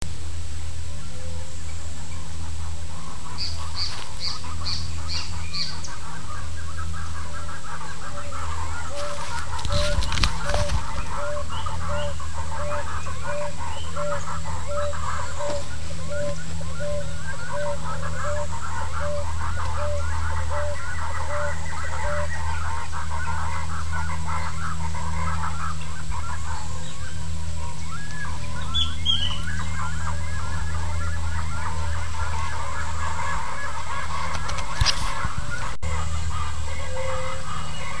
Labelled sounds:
Chestnut-winged Chachalaca (Ortalis garrula)
- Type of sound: Song
- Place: La Tapia, San Bernado, Pelaya, Cesar, 08°42’N 73°47’W, Colombia
- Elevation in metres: 80